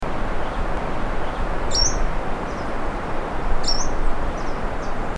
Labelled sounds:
Sichuan Leaf Warbler (Phylloscopus forresti)
- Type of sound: call
- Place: c1.7km SE of Rilong, Sichuan, China
- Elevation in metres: 3450
- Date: 2012-06-01 15:20
- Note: Different call type to that of XC111053, recorded at same site. Birds seen reasonably well